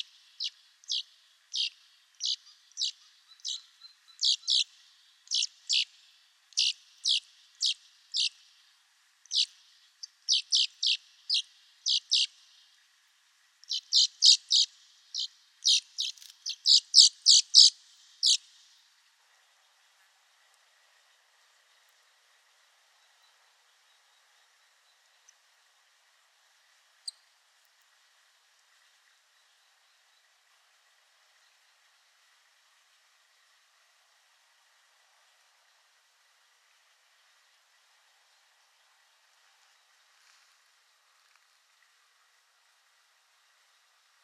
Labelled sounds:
Verdin (Auriparus flaviceps)